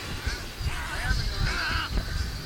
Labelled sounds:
Western Reef Heron (Egretta gularis)
- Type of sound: call
- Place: Elmina, Komenda, Central, Ghana
- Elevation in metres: 0
- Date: 2001-01-13 15:00
- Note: Probably filtered for noise. No exact coordinates (in Elmina, probably near the salt lakes)